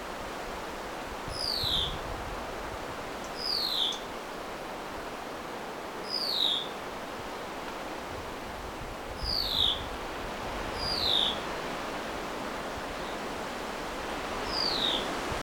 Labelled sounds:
Apapane (Himatione sanguinea)
- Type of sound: call